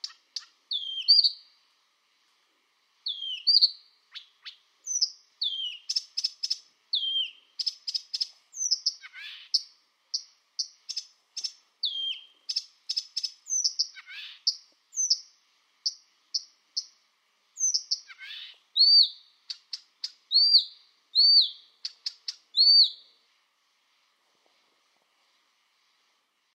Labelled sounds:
Blyth's Reed Warbler (Acrocephalus dumetorum)
- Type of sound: song